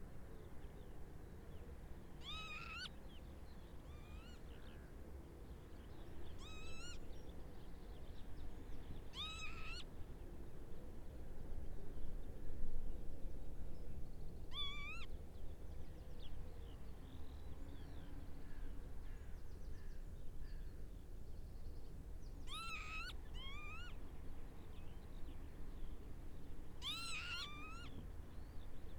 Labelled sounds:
Northern Lapwing (Vanellus vanellus)
- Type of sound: call